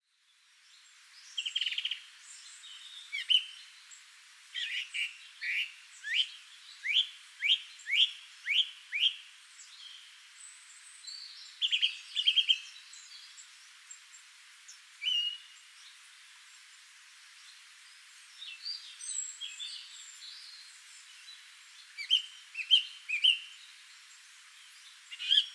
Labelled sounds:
Song Thrush (Turdus philomelos)
- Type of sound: song
- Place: Sisalde, Ames, A Coruña, Galicia, Spain
- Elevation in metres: 30
- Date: 2024-02-12 17:30